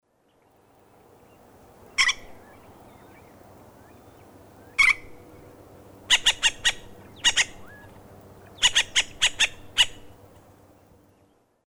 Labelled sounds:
White-tailed Jay (Cyanocorax mystacalis)
- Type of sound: call
- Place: Guayas: Cerro Blanco, Ecuador
- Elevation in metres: 300
- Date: 1997-09-13